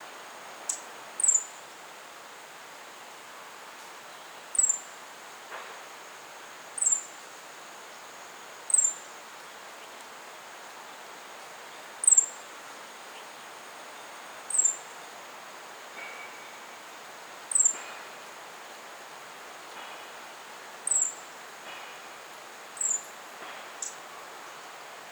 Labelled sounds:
Pale-billed Flowerpecker (Dicaeum erythrorhynchos)
- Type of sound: call
- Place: Kalawana, Ratnapura, Sabaragamuwa Province, Sri Lanka
- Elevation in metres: 300
- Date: 2015-01-25 13:00
- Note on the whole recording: 2 birds; river & hammering in background